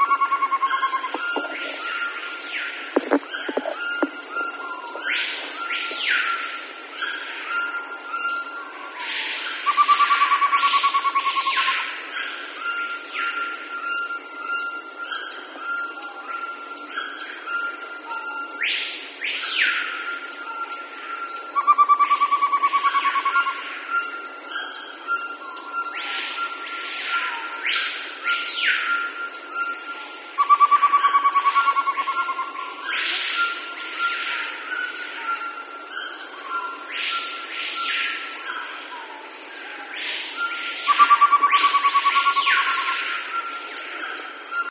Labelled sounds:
Amazonian Pygmy Owl (Glaucidium hardyi)
- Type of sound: song